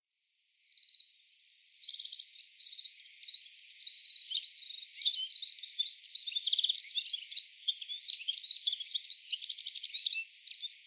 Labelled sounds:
Red-fronted Serin (Serinus pusillus)
- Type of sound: call, song
- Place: Stepantsminda, Mtskheta-Mtianeti, Georgia
- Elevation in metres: 1900
- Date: 2016-05-02 17:55
- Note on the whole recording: Filtering of background noise. Habitat: mountain area, conifers